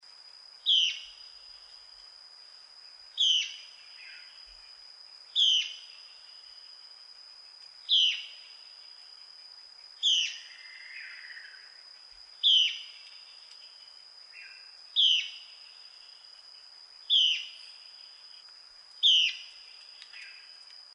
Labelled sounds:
Euler's Flycatcher (Lathrotriccus euleri)
- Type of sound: call
- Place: Serrania Iñao, Ticucha, Chuquisaca, Bolivia
- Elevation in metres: 1560
- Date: 2004-12-04 11:33